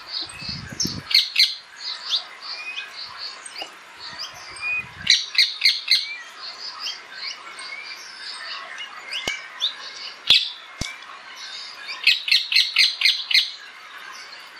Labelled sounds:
Rufous Hornero (Furnarius rufus)
- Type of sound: alarm call